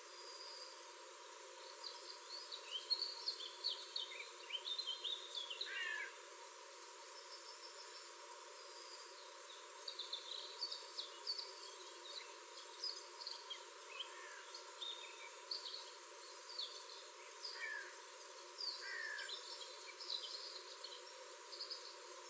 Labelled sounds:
Eurasian Blackcap (Sylvia atricapilla)
- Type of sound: song